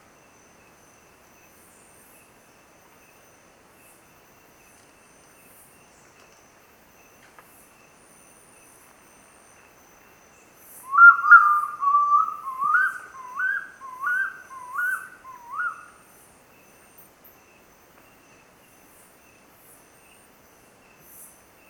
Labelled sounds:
Oriental Bay Owl (Phodilus badius)
- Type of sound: song